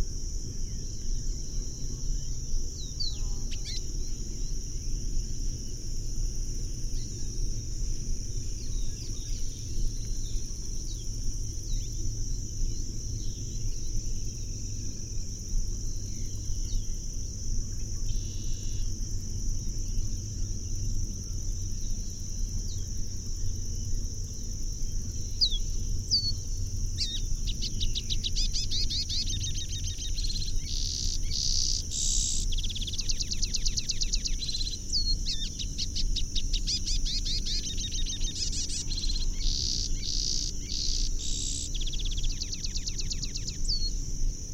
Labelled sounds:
Morelet's Seedeater (Sporophila morelleti)
- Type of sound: song